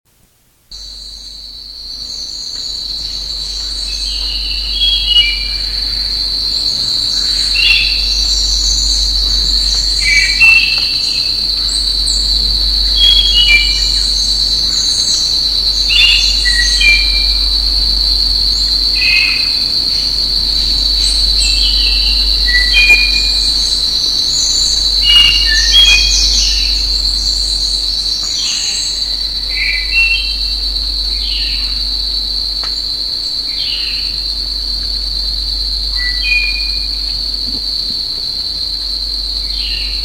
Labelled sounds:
Speckled Nightingale-Thrush (Catharus maculatus)
- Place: PNN Tamá, san Isidro Finca don Pablo Contreras, Colombia
- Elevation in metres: 1200
- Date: 1999-09-29